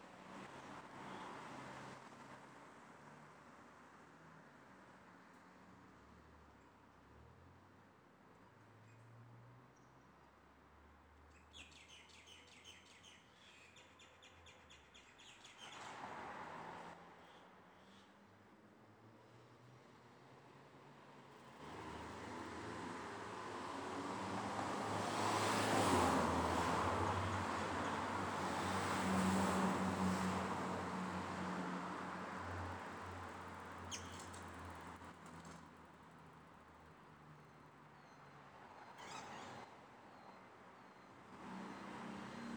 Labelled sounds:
Common Myna (Acridotheres tristis)
- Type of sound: song